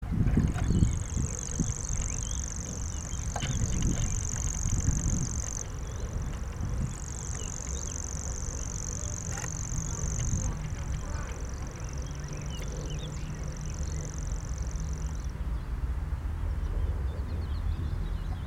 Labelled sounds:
Common Grasshopper Warbler (Locustella naevia)
- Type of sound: song
- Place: Viktoriya, gorod Cheboksary, Chuvashia, Russian Federation
- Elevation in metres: 120
- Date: 2018-05-15 09:00